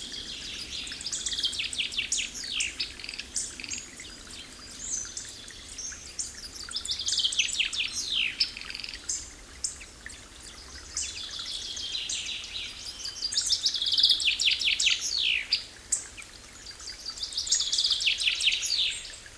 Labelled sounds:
Hawfinch (Coccothraustes coccothraustes)
- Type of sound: song